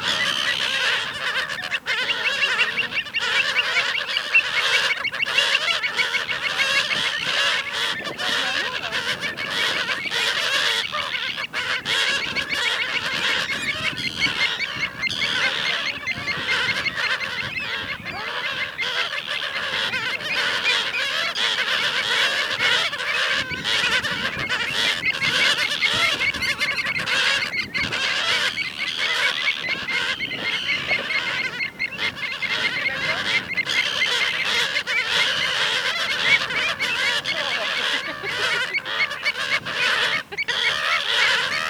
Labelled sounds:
Slender-billed Gull (Chroicocephalus genei)